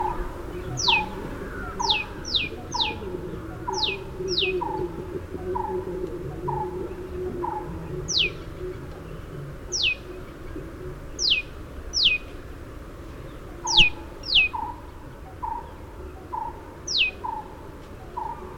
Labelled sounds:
Common Tailorbird (Orthotomus sutorius)
- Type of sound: song
- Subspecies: guzuratus
- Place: WII Nature trail pond, Dehradun, Uttarakhand, India
- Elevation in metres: 600
- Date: 2019-04-13 17:13